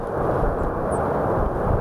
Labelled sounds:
Savannah Sparrow (Passerculus sandwichensis)
- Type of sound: call, flight call
- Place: Griffith Park (near Los Angeles), Los Angeles County, California, United States
- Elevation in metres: 300
- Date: 2022-11-05 08:00